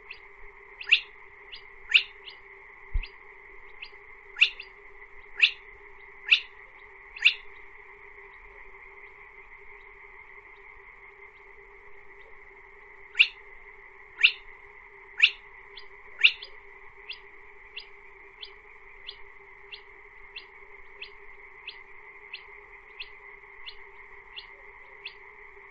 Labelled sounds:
Spotted Crake (Porzana porzana)
- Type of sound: song